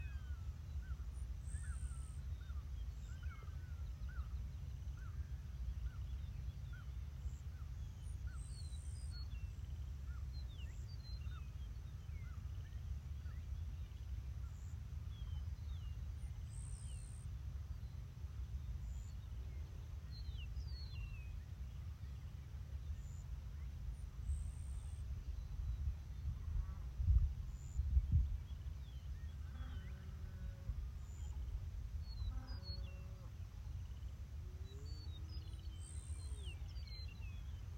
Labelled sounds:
Grasshopper Sparrow (Ammodramus savannarum)
- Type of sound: aberrant, call
- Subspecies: floridanus
- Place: Kissimmee Prairie Preserve State Park, United States
- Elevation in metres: 20
- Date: 2023-05-26 08:00